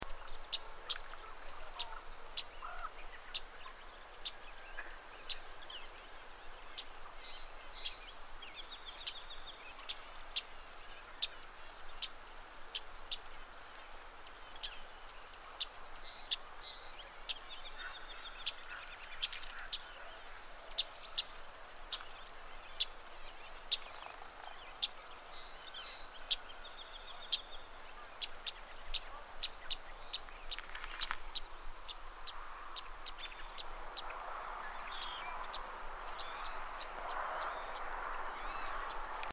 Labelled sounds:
Common Yellowthroat (Geothlypis trichas)
- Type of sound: call
- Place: Pedder Bay, Metchosin, Vancouver Island, BC, Canada
- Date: 2012-09-22 07:49
- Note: female-type; calls at end given in flight Recorded on a Marantz PMD661 recorder using a Sennheiser ME66 microphone